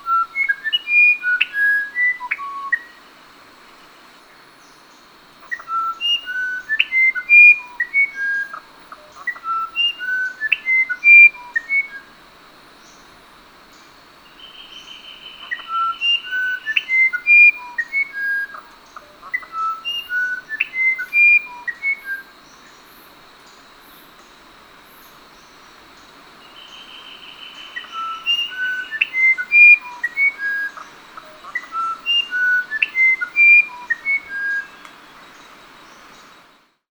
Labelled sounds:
Musician Wren (Cyphorhinus arada)
- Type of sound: Song